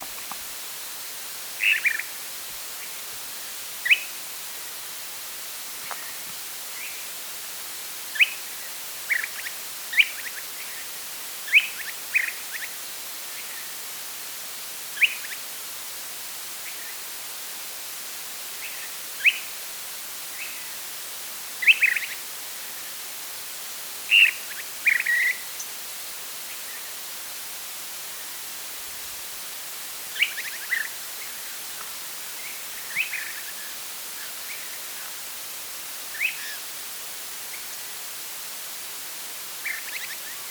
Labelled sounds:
Brown-crested Flycatcher (Myiarchus tyrannulus)
- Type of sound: song
- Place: China Ranch Date Farm, Inyo County, California, United States
- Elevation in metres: 380
- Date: 2022-05-18 06:30